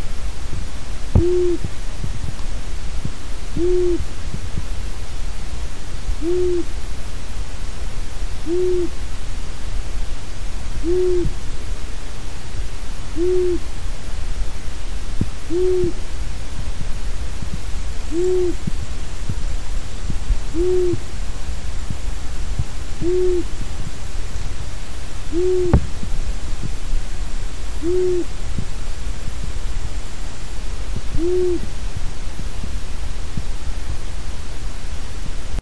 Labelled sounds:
Long-eared Owl (Asio otus)